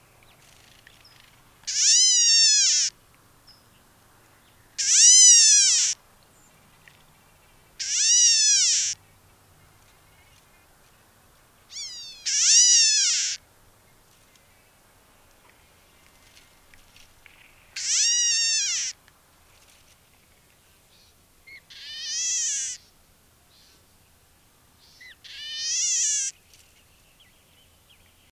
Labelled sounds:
California Gnatcatcher (Polioptila californica)
- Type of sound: call